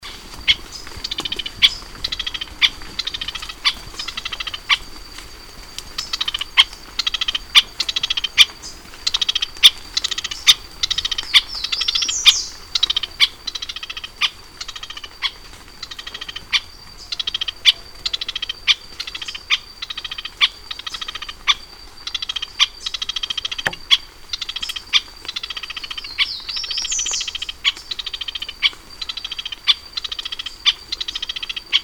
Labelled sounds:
Rufous-capped Spinetail (Synallaxis ruficapilla)
- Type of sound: song
- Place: Lençois, Bahia. Road to Remanso, Brazil
- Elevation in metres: 480
- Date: 2002-07-16 06:44
- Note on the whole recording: humid forest - For ssp "chapadadiamantinensis" see discussion on XC80910 and related forum topic 12610